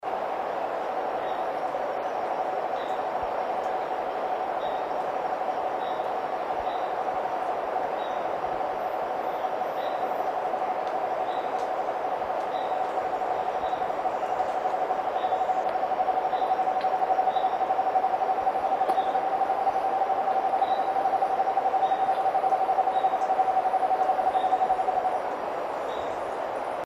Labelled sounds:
Black-capped Screech Owl (Megascops atricapilla)
- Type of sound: call
- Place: Reserva Ecológica de Guapiaçu, RJ, Brazil
- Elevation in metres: 60
- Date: 2008-08-27 08:00